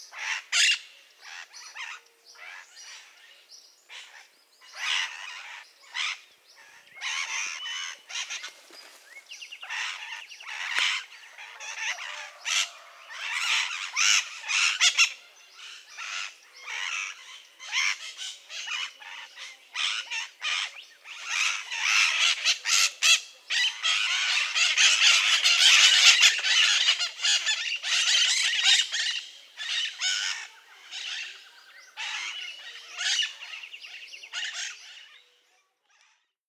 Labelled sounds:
Scarlet-fronted Parakeet (Psittacara wagleri)
- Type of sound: call